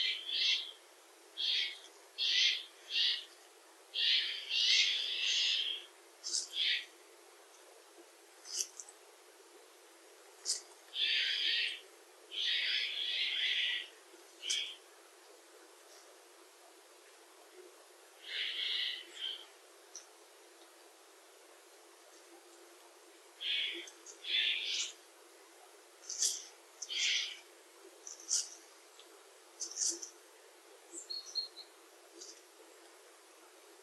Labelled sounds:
Eurasian Jay (Garrulus glandarius)
- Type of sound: alarm call